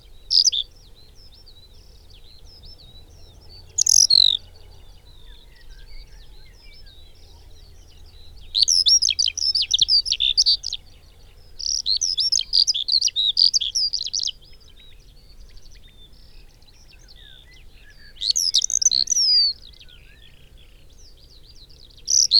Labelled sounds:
Eurasian Skylark (Alauda arvensis)
- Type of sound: song